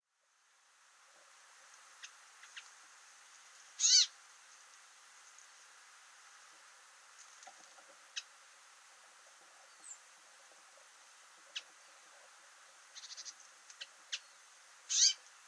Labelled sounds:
Brambling (Fringilla montifringilla)
- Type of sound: call
- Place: Landsort, Nynäshamn Municipality, Stockholms län, Sweden
- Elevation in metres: 10
- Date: 2021-10-08 10:30